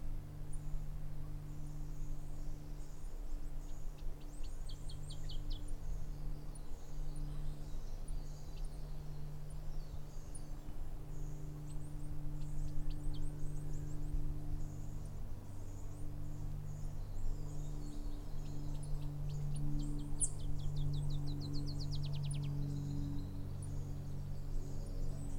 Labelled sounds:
Grey-browed Brushfinch (Arremon assimilis)
- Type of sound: call